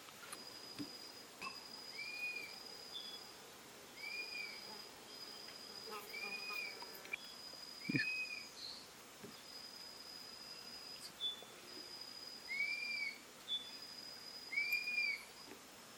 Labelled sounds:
Dusky-capped Flycatcher (Myiarchus tuberculifer)
- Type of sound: call, song
- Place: Sinop, Cascalheiras - Mato Grosso, Brazil
- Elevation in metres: 340
- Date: 2022-09-18 7:32
- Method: in the hand